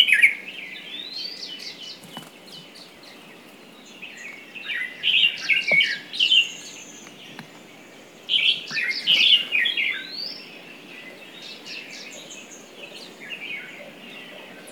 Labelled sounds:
Red-whiskered Bulbul (Pycnonotus jocosus)
- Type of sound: song